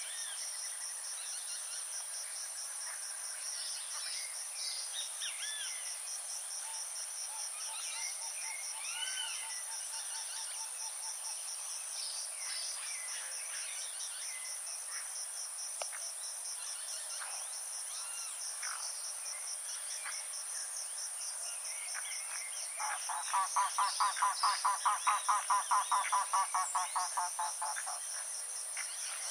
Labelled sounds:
Dark-billed Cuckoo (Coccyzus melacoryphus)
- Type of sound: call